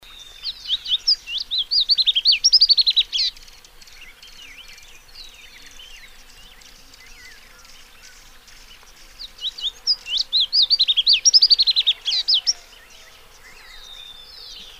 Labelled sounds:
Black-lored Yellowthroat (Geothlypis auricularis)
- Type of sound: song
- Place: Lucma, Cajamarca, Peru
- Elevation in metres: 600
- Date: 2010-02-14 06:15